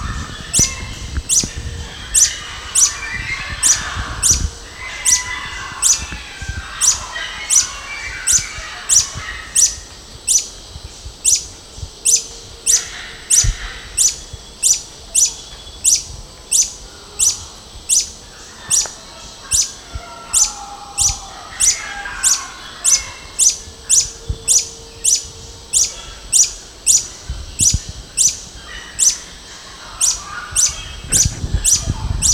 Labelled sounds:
Long-billed Hermit (Phaethornis longirostris)
- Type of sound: song